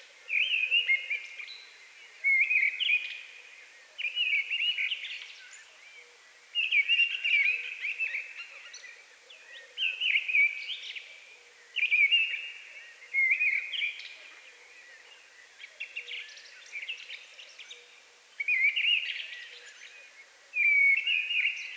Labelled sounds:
Mistle Thrush (Turdus viscivorus)
- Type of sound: song